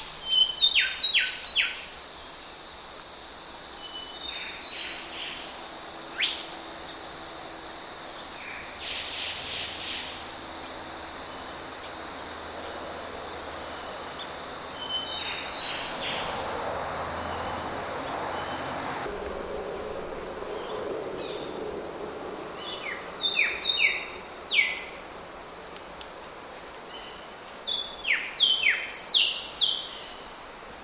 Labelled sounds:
Bornean Whistler (Pachycephala hypoxantha)
- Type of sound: song
- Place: Mount Kinabalu, Jalan Kinabalu, Sabah, Malaysia
- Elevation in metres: 1800
- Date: 2013-08-16 10:30